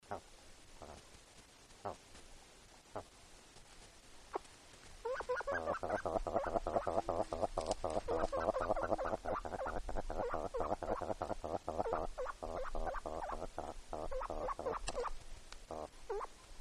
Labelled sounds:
Willow Ptarmigan (Lagopus lagopus)
- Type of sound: call
- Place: Tanada Lake, Wrangell - St. Elias National Park, Alaska, United States
- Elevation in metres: 902
- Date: 2015-05-02 21:24
- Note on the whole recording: Site was located in an open White Spruce stand near a tussock wetland area. Snow and ice likely persisted at the site through mid-April. Amplified +15 dBu for clarity. Loudest sections around 00:04.6, 04:13.7, 04:35.6, 05:17.0